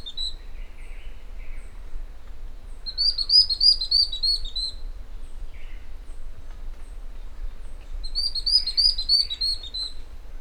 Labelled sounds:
White-bibbed Antbird (Myrmoderus loricatus)
- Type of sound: song